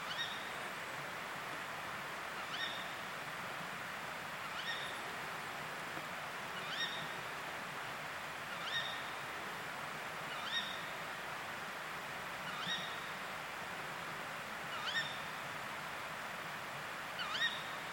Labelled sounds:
Tawny Owl (Strix aluco)